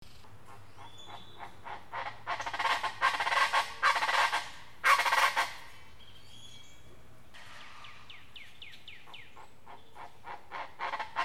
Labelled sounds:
West Mexican Chachalaca (Ortalis poliocephala)
- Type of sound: call
- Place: Crucecita, Oaxaca, Mexico
- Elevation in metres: 60
- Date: 2013-04-10 09:00
- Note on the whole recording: Dry season trees bare and visibility good